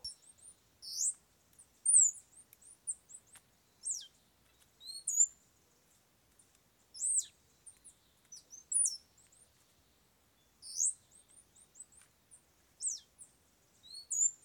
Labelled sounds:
Grey-browed Brushfinch (Arremon assimilis)
- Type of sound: song
- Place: Floresta de la sabana, Cerros de Torca, La Calera, Cundinamarca, Colombia
- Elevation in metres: 3100
- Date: 2019-05-22 18:00